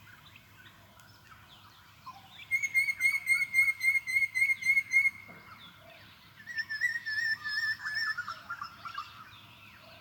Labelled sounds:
Yellow-throated Miner (Manorina flavigula)
- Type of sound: dawn song